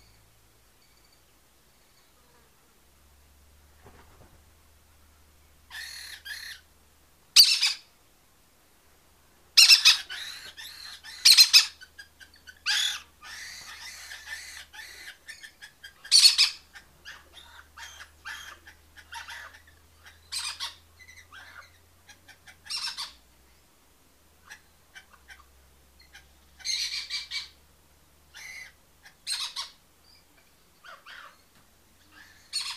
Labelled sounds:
Lesser Kestrel (Falco naumanni)